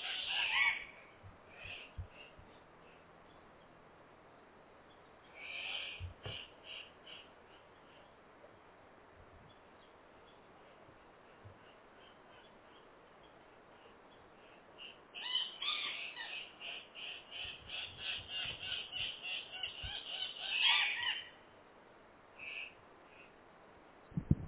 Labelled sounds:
Andean Cock-of-the-rock (Rupicola peruvianus)